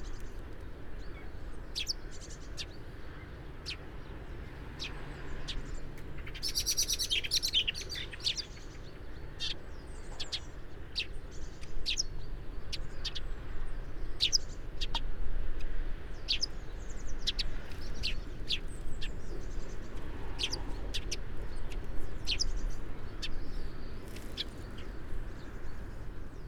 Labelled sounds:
Eurasian Tree Sparrow (Passer montanus)
- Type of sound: call